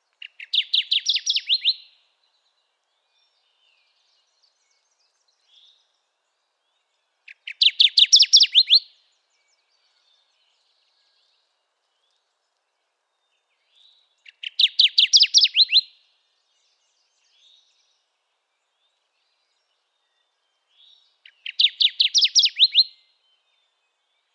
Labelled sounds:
Kirtland's Warbler (Setophaga kirtlandii)
- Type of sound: song